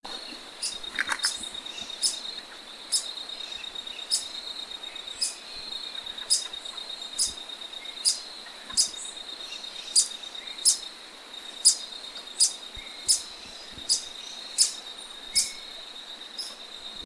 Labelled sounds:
Saw-billed Hermit (Ramphodon naevius)
- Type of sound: call
- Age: adult
- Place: Cachoeiro de Itapemirim, Espírito Santo, Brazil
- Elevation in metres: 90
- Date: 2019-06-22 09:00